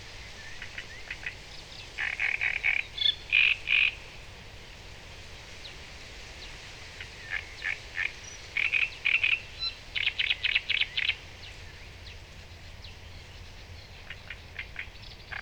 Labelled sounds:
Great Reed Warbler (Acrocephalus arundinaceus)
- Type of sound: song